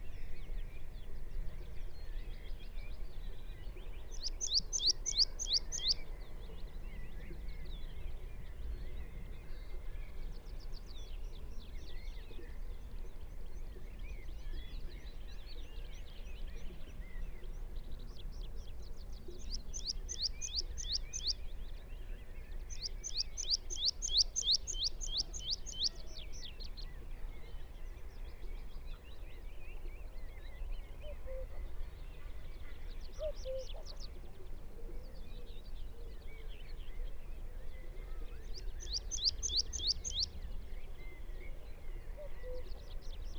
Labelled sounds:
Meadow Pipit (Anthus pratensis)
- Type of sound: song